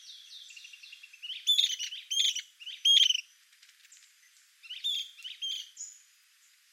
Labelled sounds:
Sad Flycatcher (Myiarchus barbirostris)
- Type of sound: call
- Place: Ecclesdown Rd, Jamaica
- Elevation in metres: 300
- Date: 2016-03-09 14:00